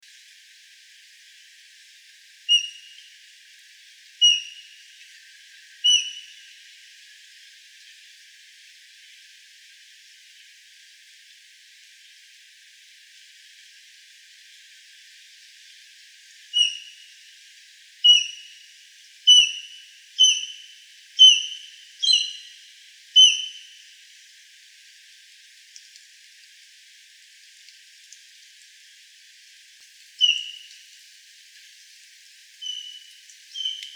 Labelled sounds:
Black-and-white Hawk-Eagle (Spizaetus melanoleucus)
- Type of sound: song
- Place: Laranja da Terra, Espírito Santo, Brazil
- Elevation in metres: 260
- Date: 2016-08-26 10:30